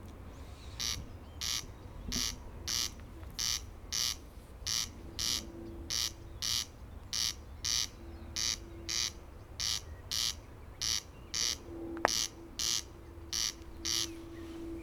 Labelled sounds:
Corn Crake (Crex crex)
- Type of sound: song
- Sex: male
- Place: Bavaria (near Starnberg), Oberbayern, Bayern, Germany
- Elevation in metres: 600
- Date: 2015-06-11 21:00